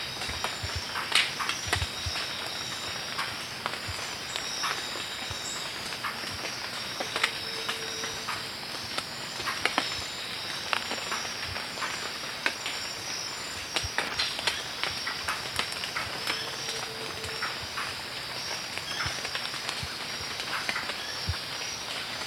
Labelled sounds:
Black-bellied Gnateater (Conopophaga melanogaster)
- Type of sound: call
- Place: Carajás, Aguas Claras area, Pará, Brazil
- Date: 2005-01-20 07:30
- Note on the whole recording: ID certainty 100%. (Archiv. tape 356 side B track 10 seq. A)